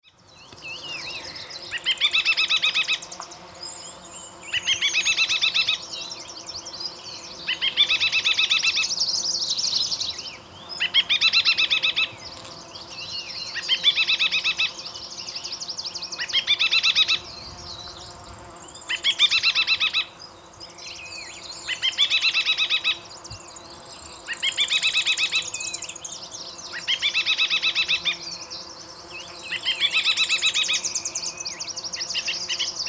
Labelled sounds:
Himalayan White-browed Rosefinch (Carpodacus thura)
- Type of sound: song
- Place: Chelela, Paro, Bhutan
- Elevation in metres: 3900
- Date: 2018-06-09 12:00
- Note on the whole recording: Song (or call??) In Rhododendron-bushland with some scattered spruce, abowe tree limit. Mono. Røde NTG-3/MixPre-3